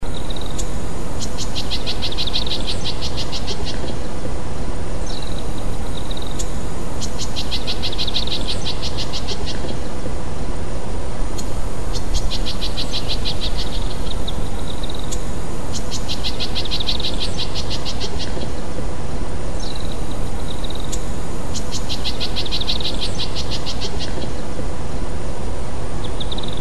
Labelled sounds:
Lesser Grass Finch (Emberizoides ypiranganus)
- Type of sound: song
- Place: Ponta Grossa - Parana, Brazil
- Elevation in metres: 880
- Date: 2007-02-03 13:51
- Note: On the Road BR 376 from Curitiba to Ponta Grossa take the right on a dirt road just before the sine Km 534